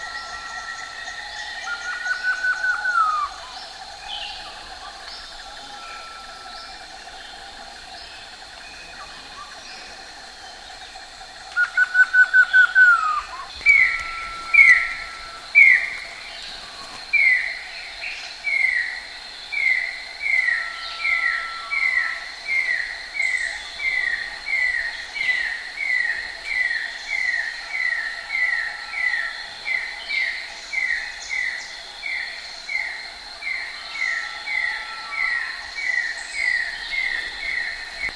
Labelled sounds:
Black-throated Wren-Babbler (Turdinus atrigularis)
- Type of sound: call, song
- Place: Bakalalan, Sarawak, Borneo, Malaysia
- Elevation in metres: 1200
- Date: 2014-11-04 09:00